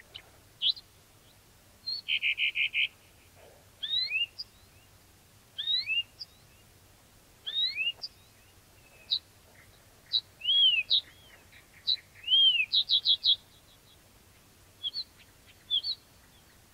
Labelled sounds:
Blyth's Reed Warbler (Acrocephalus dumetorum)